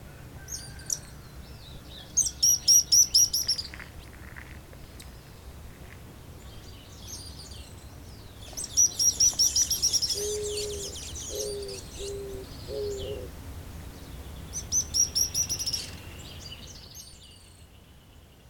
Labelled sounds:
Stripe-crowned Spinetail (Cranioleuca pyrrhophia)
- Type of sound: song
- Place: Mina Clavero, Córdoba, Argentina
- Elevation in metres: 900
- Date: 2021-10-10 08:18